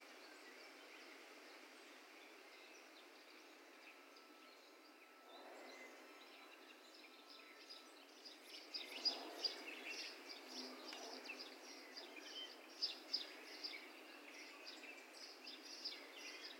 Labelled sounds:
House Sparrow (Passer domesticus)
- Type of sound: begging call, call, song
- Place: Bobingen / Schwettinger -in Bayern, Germany
- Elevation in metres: 516
- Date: 2021-05-16